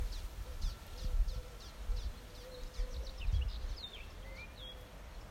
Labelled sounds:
Common Waxbill (Estrilda astrild)
- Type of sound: flight call
- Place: Terceira Island (near Cabo da Praia), Açores, Portugal
- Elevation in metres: 10
- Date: 2019-07-24 17:30